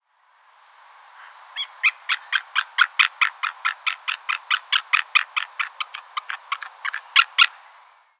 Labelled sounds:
White-tailed Eagle (Haliaeetus albicilla)
- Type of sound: flight call, song
- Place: Eidsbotn, Levanger, Nord-Trøndelag, Norway
- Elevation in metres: 0
- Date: 2015-09-12 08:00
- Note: two birds together in flight